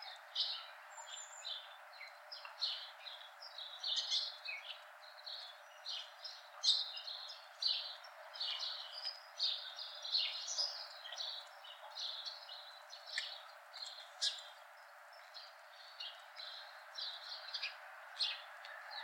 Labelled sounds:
Eurasian Tree Sparrow (Passer montanus)
- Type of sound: song